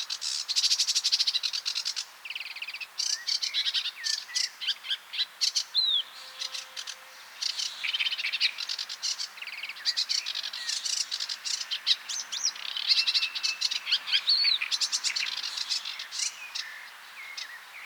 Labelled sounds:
Sedge Warbler (Acrocephalus schoenobaenus)
- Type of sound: song